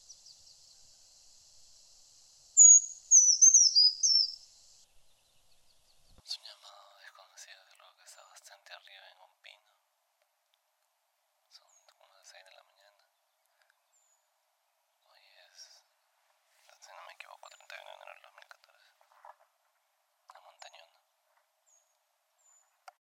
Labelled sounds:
Brown Creeper (Certhia americana)
- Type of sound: song